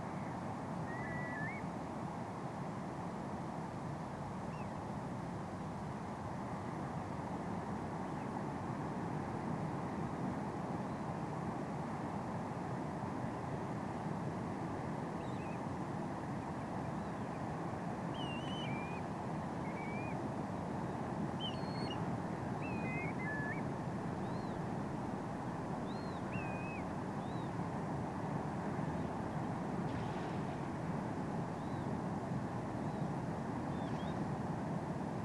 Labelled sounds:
Grey Plover (Pluvialis squatarola)
- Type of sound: nocturnal flight call